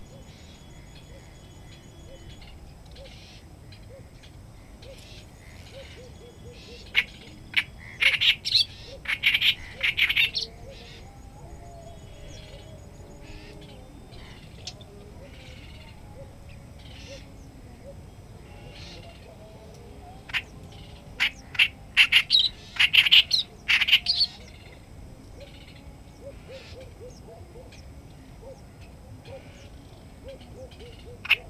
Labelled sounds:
Clamorous Reed Warbler (Acrocephalus stentoreus)
- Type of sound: call